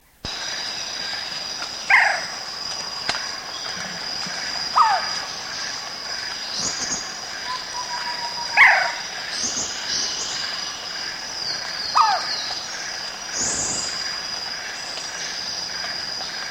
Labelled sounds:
Bornean Banded Pitta (Hydrornis schwaneri)
- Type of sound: song
- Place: Sabah; Danum Valley, Rhino Ridge, Malaysia
- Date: 1990-09-26